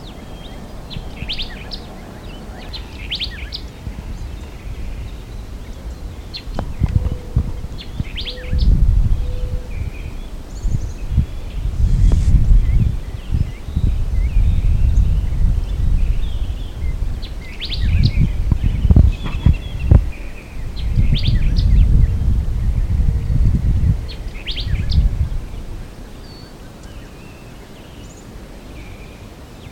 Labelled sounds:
White-eyed Vireo (Vireo griseus)
- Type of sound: song